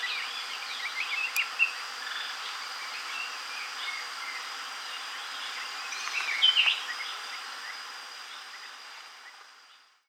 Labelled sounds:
Black-crested Bulbul (Rubigula flaviventris)
- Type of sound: song